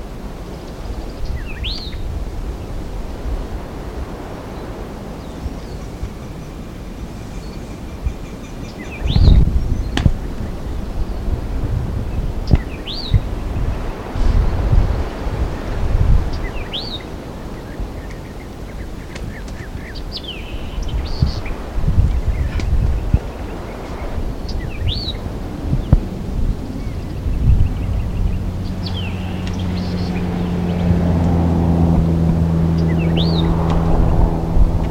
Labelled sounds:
White-eyed Vireo (Vireo griseus)
- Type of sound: song